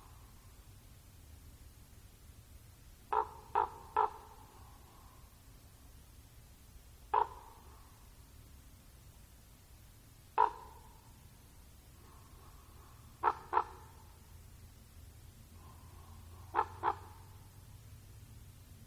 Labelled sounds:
Northern Raven (Corvus corax)
- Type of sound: call